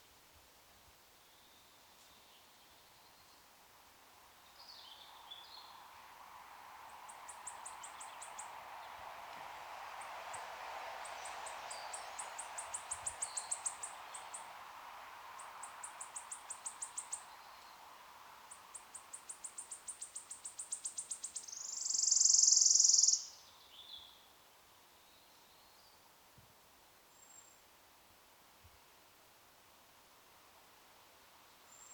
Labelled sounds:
Wood Warbler (Phylloscopus sibilatrix)
- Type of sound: song